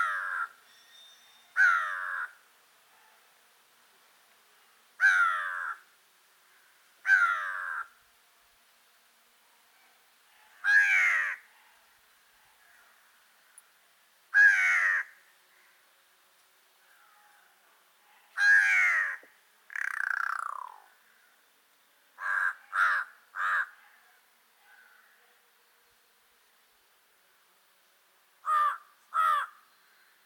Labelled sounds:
Indian Jungle Crow (Corvus culminatus)
- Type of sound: call